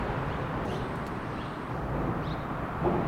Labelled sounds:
Red-rumped Swallow (Cecropis daurica)
- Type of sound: call
- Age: adult
- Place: champ de la croix / Saint-Paul-et-Valmalle, France
- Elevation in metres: 136
- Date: 2023-04-09 12:00